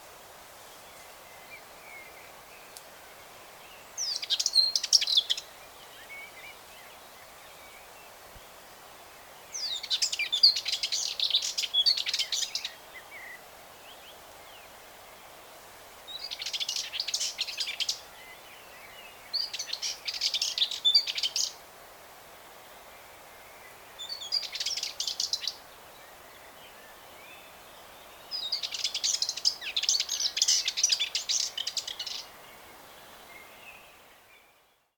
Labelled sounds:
Subalpine Warbler (Sylvia cantillans)
- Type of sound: song